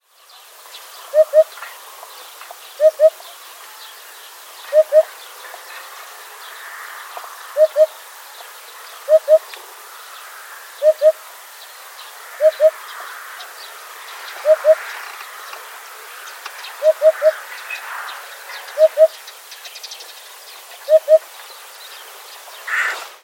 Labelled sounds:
Eurasian Hoopoe (Upupa epops)
- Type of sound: call, song
- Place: Selenga river delta, Buryatiya Republits, Russian Federation
- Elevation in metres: 460
- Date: 2019-06-01 18:00